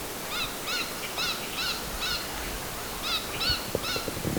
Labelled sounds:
Shelley's Greenbul (Arizelocichla masukuensis)
- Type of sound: call
- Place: Dibililo camp, Mafwemiro forest, Mpwapwa, Dodoma Region, Tanzania
- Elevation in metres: 1972
- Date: 2019-06-09 17:59